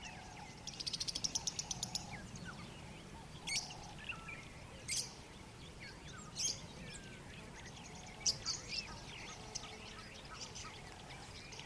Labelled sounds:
Fischer's Lovebird (Agapornis fischeri)
- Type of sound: call, song
- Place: Rift Valley Resort, Lake Naivasha, Kenya
- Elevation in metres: 2100
- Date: 2014-12-09 07:30